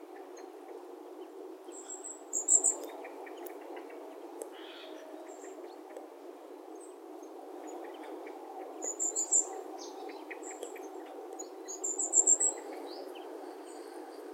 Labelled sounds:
Goldcrest (Regulus regulus)
- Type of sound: call